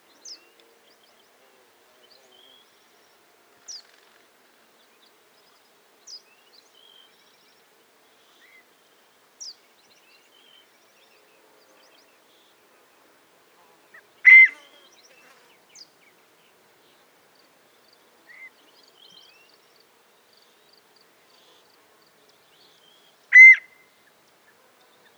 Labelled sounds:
Scaled Quail (Callipepla squamata)